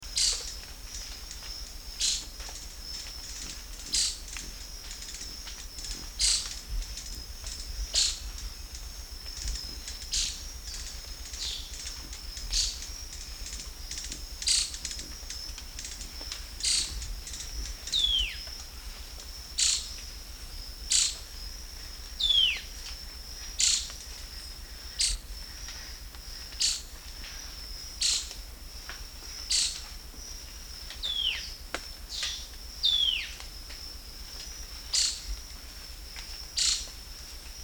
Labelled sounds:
Fork-tailed Woodnymph (Thalurania furcata)
- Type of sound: call
- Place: Cristalino Jungle Lodge, MT, Brazil
- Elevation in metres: 240
- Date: 2004-06-17
- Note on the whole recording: Previously published on AVoCet as AV10113. Certainty: 100%. ID determined by: not specifically indicated; recordist normally sees birds recorded and indicates if any question. GPS: Google Earth